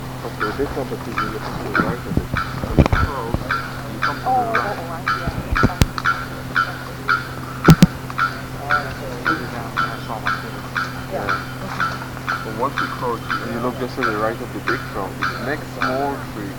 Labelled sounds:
Bearded Bellbird (Procnias averano)
- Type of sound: lekking
- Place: Asa Wright Nature Center, Trinidad & Tobago
- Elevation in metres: 500
- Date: 1989-07-16